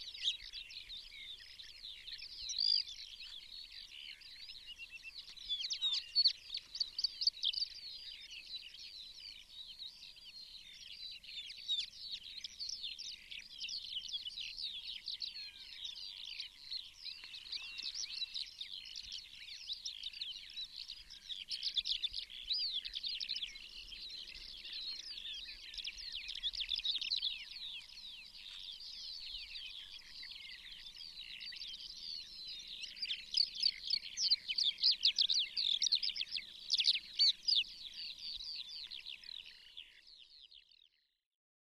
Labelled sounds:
White-winged Lark (Alauda leucoptera)
- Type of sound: song and call